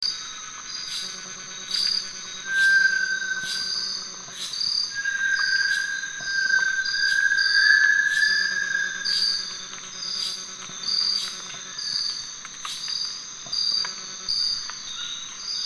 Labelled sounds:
Variegated Tinamou (Crypturellus variegatus)
- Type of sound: song
- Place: RPPN Estação Veracel, Porto Seguro, Bahia, Brazil
- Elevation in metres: 90
- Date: 2017-03-31 06:00
- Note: FCF2044 - Fonoteca Casa da Floresta